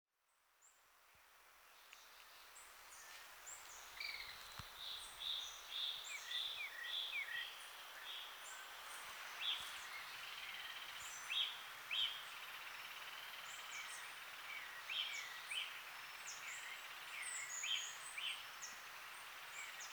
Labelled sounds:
Pale-browed Treehunter (Cichlocolaptes leucophrus)
- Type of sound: call, song
- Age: adult
- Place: APA Alto Iguaçu, ReBio Tinguá, Xerém, Duque de Caxias, RJ, Brazil
- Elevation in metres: 60
- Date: 2020-11-06 10:22